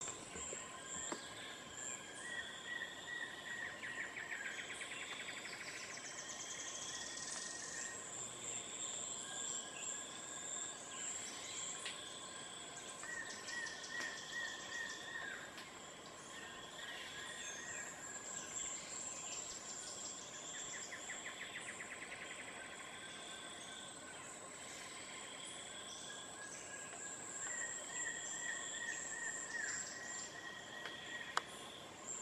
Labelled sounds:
Ash-winged Antwren (Euchrepomis spodioptila)
- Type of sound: song
- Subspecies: signata
- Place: Caño el guamo, Cartagena del Chairá, Caquetá, Colombia
- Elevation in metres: 190
- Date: 2018-04-10 10:00